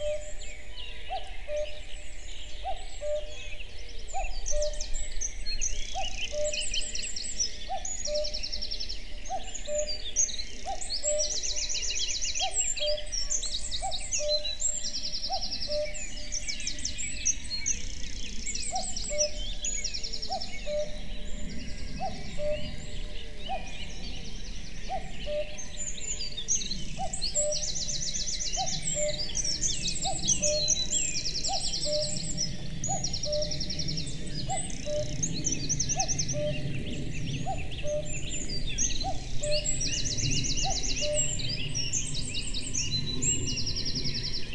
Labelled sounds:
Common Cuckoo (Cuculus canorus)